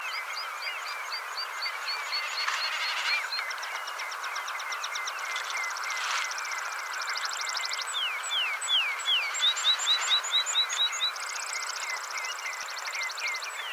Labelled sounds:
Meadow Pipit (Anthus pratensis)
- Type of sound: song
- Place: Slettnes wetland, Karlsøy, Troms, Norway
- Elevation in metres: 20
- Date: 2019-05-19 06:00